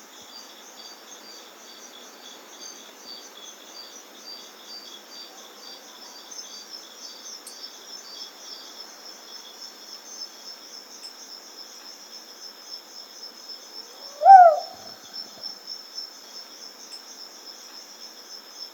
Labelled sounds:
White-browed Owl (Athene superciliaris)
- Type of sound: song